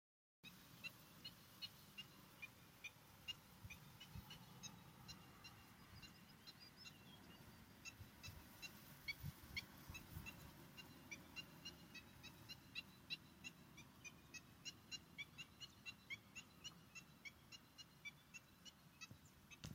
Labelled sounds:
Black-winged Stilt (Himantopus himantopus)
- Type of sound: alarm call
- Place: near Castiglion fiorentino, Provincia di Arezzo, Toscana, Italy
- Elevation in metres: 240
- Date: 2020-07-20 16:00